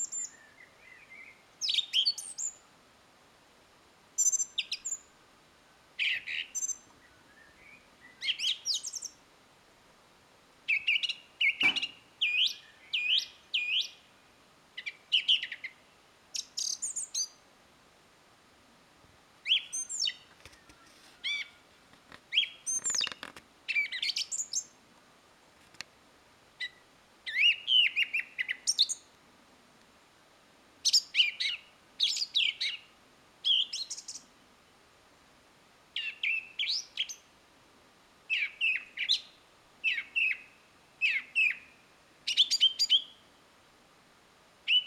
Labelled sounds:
Song Thrush (Turdus philomelos)
- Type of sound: song